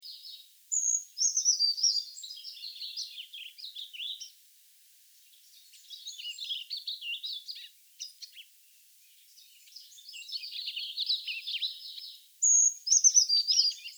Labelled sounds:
Brown Creeper (Certhia americana)
- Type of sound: song
- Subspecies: albescens
- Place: South Fork Cave Creek Canyon, Chiricahua Mountains, Cochise County, Arizona, United States
- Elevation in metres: 1600
- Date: 2020-05-19 07:00